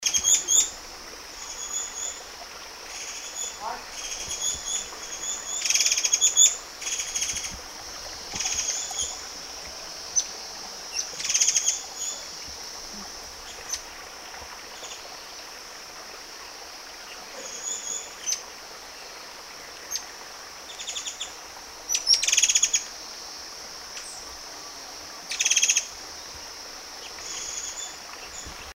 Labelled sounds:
Long-tailed Sibia (Heterophasia picaoides)
- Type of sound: call
- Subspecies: picaoides
- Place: Narphung, Trashigang, Bhutan
- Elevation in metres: 2100
- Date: 2012-11-21 11:00
- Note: One of several birds moving about the edge of the road in open forest